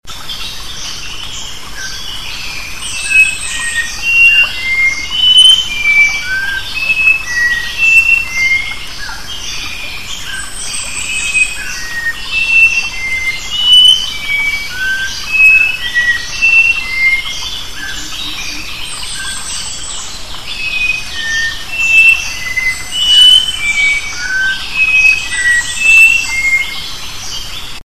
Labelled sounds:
Sooty-capped Babbler (Malacopteron affine)
- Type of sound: song
- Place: Pinang Jatus, Gunung Lumut Protection Forest, East Kalimantan, Borneo, Indonesia
- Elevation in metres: 100
- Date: 2005-01-23
- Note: Early morning. Along forest trail in secondary forest on Gunung Antan. At least three birds present in a small flock, but only one heard. This bird approached us as the song was imitated